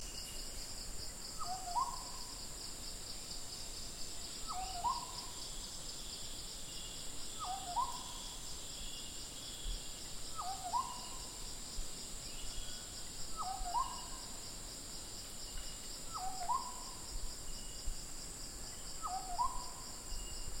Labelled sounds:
Western Oriole (Oriolus brachyrynchus)
- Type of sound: song
- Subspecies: brachyrynchus
- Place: Parc National de la Forêt de Taï, Ivory Coast
- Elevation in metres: 130
- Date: 2015-03-04 12:30